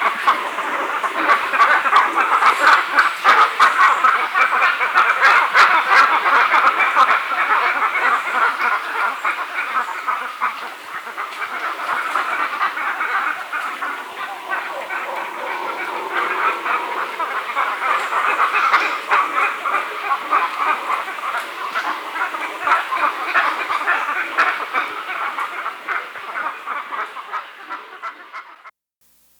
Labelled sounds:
Boat-billed Heron (Cochlearius cochlearius)
- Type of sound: call